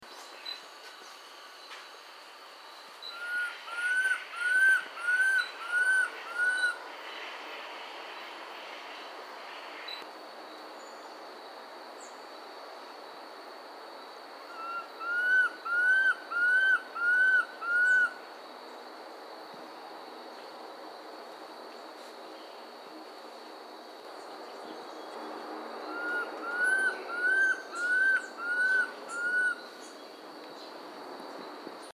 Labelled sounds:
Fasciated Antshrike (Cymbilaimus lineatus)
- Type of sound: song
- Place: Ridge about 40-50km from Atalaya by road., Peru
- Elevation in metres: 1100
- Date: 2013-09-25 17:14